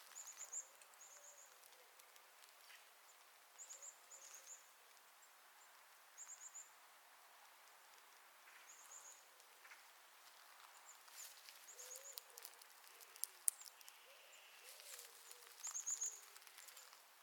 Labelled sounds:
European Crested Tit (Lophophanes cristatus)
- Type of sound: call
- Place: Baix Camp (near Cambrils), Tarragona, Catalunya, Spain
- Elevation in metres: 0
- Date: 2021-01-16 10:30